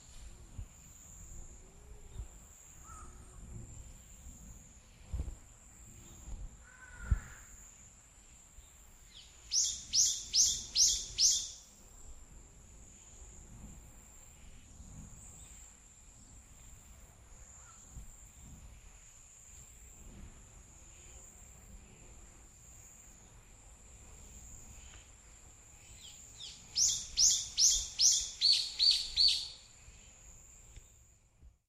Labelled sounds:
Brown-eared Bulbul (Hypsipetes amaurotis)
- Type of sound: call